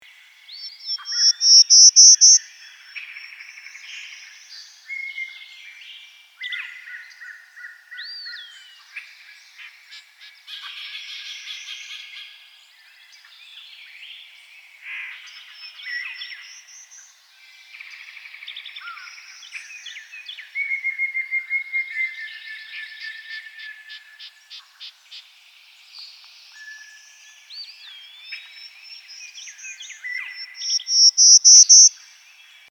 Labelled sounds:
Prairie Warbler (Setophaga discolor)
- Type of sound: song
- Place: Buffalo Creek, Ouachita NF, Scott Co., Arkansas, United States
- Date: 2009-04-28 09:10